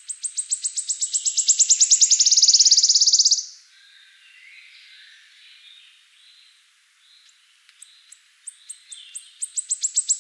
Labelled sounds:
Wood Warbler (Phylloscopus sibilatrix)
- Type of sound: song